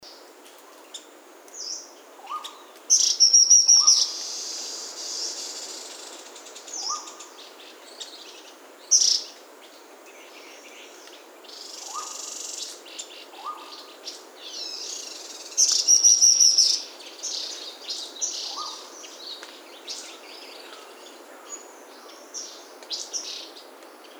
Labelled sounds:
Black-crowned Fulvetta (Schoeniparus klossi)
- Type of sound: call, song
- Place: Mt Bidoup peak, Vietnam
- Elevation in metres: 2000
- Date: 2014-03-06 11:40